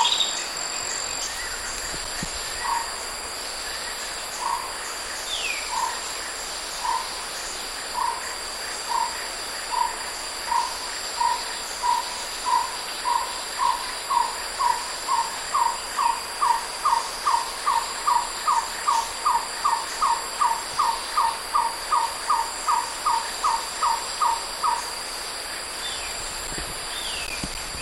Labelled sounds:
Javan Owlet (Glaucidium castanopterum)
- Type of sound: call